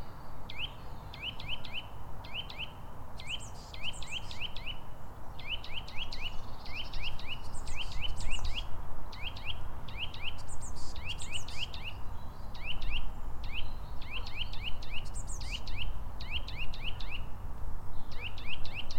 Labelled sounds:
Eurasian Nuthatch (Sitta europaea)
- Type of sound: call